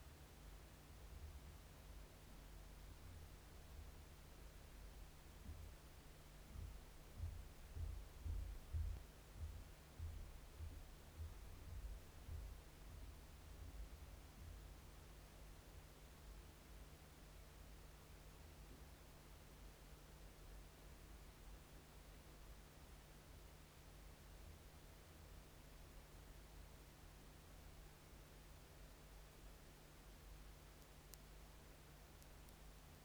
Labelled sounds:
White-tipped Grasshopper (Chorthippus acroleucus)
- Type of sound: calling song